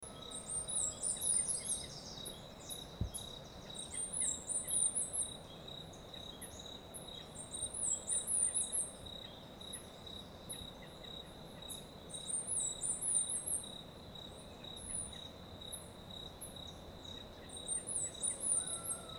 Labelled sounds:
Chestnut-capped Brushfinch (Arremon brunneinucha)
- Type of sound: song
- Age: adult
- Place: PaSos Z07, Colombia
- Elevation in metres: 2200
- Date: 2022-12-09 7:00